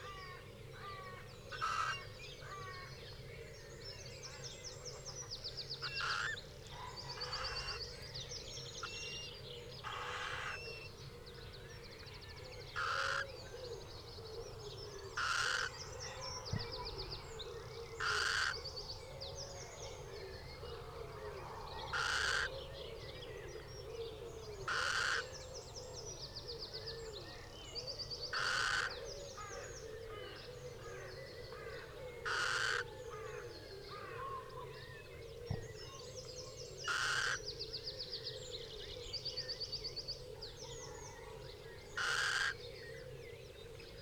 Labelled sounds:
Little Owl (Athene noctua)
- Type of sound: call